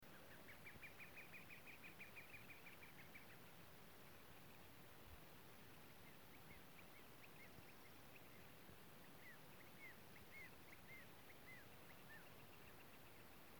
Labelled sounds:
Jameson's Snipe (Gallinago jamesoni)
- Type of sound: nocturnal flight call
- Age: adult
- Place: Laguna Chinchilla, Saraguro, Loja, Ecuador
- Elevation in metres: 3700
- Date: 2020-10-25 05:00